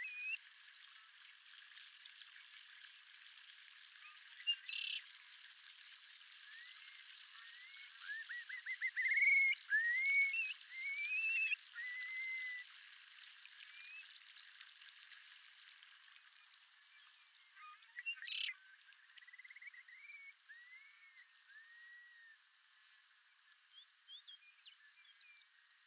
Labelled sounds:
Red-winged Blackbird (Agelaius phoeniceus)